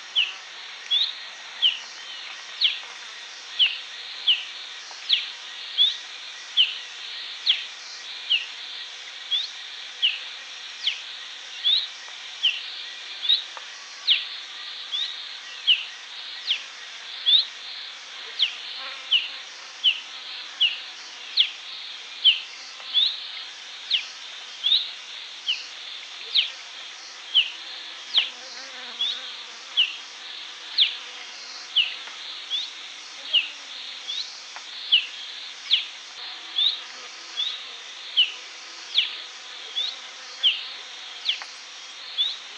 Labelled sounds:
Red-capped Cardinal (Paroaria gularis)
- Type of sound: dawn song